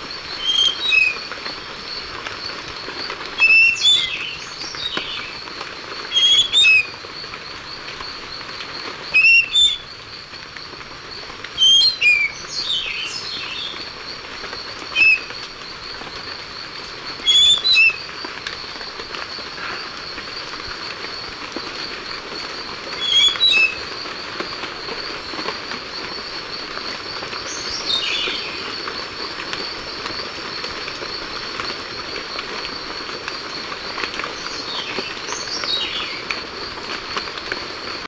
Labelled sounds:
Speckled Nightingale-Thrush (Catharus maculatus)
- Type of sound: song